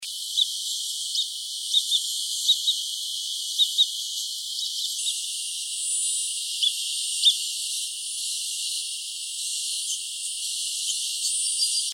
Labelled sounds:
Blue Swallow (Hirundo atrocaerulea)
- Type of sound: flight call
- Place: Chelinda Camp, Nyika National Park, Malawi
- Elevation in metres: 2300
- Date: 2017-12-02 08:00